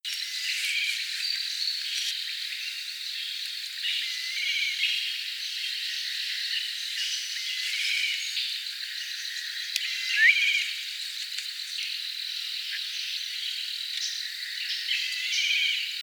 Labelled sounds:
Green-headed Oriole (Oriolus chlorocephalus)
- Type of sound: call
- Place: Vikongwa camp and general area, Ndundulu, Udzungwa Mts, Tanzania
- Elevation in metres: 1385
- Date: 2018-11-02 08:11
- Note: Volume increase and high pass filter applied using Audacity